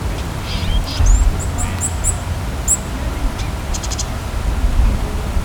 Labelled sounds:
Blue Waxbill (Uraeginthus angolensis)
- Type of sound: alarm call, call, song
- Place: Karongwe PGR, Mopani District Municipality, Limpopo, South Africa
- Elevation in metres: 500
- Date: 2022-07-05 13:46